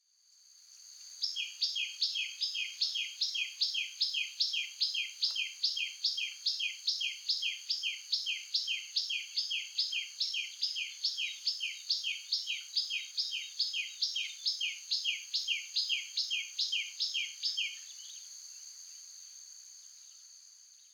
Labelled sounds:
Common Tailorbird (Orthotomus sutorius)
- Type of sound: song
- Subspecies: maculicollis
- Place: Nong Khamsen wetland, Vientiane Prefecture, Laos
- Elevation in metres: 170
- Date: 2022-04-23 07:30